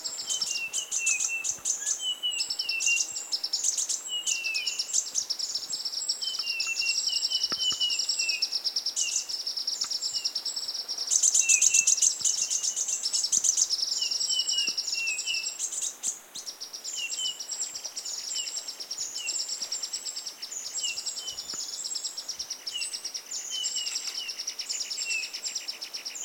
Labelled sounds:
Grey-headed Bullfinch (Pyrrhula erythaca)
- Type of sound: song
- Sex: female, male
- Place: Mandala Road, India
- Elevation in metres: 2500
- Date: 2017-02-27 11:30
- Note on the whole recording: 20 birds in bare tree above the road, 8 km north of Mandala Pass at 2500m